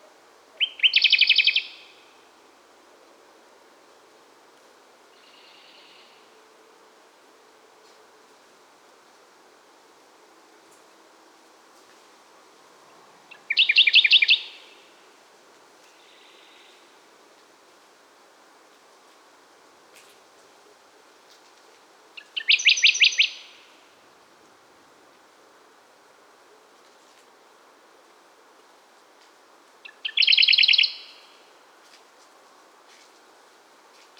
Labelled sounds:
Radde's Warbler (Phylloscopus schwarzi)
- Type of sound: song